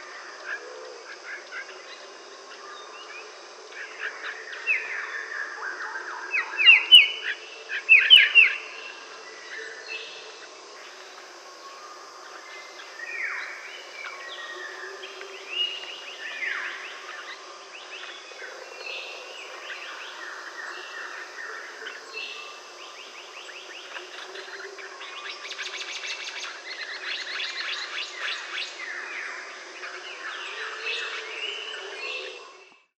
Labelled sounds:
White-headed Starling (Sturnia erythropygia)
- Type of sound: call